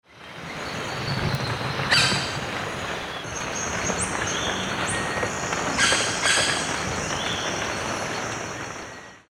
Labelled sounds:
Black-necked Red Cotinga (Phoenicircus nigricollis)
- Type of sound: call, calls at lek
- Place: Orellana: 'Yuturi Lodge', s-bank Río Napo, Ecuador
- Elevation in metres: 210
- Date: 1998-07-11 06:20